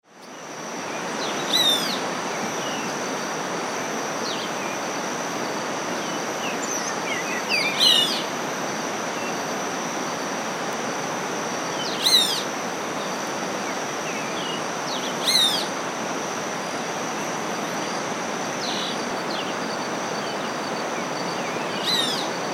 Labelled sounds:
Great Kiskadee (Pitangus sulphuratus)
- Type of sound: call
- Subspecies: sulphuratus
- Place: Pircas - Palanda, Zamora Chinchipe, Ecuador
- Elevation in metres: 1300
- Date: 2016-10-11 10:30